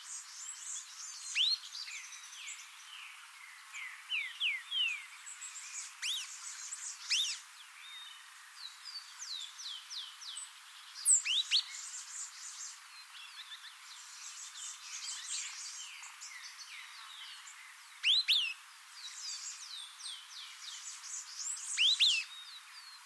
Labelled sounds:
Long-tailed Tyrant (Colonia colonus)
- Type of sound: call
- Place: Caraca Monastery, Minas Gerais, Brazil
- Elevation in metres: 1300
- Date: 2016-09-23 09:30